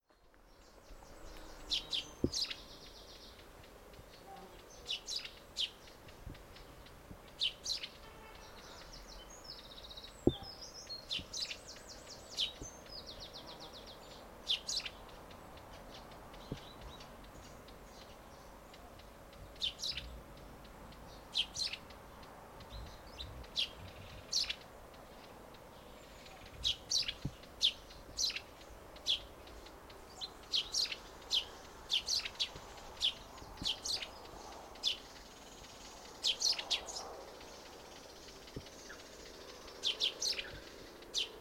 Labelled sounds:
Eurasian Tree Sparrow (Passer montanus)
- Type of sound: call
- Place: Portmore Lough RSPB Reserve, United Kingdom
- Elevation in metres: 10
- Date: 2020-07-21 14:00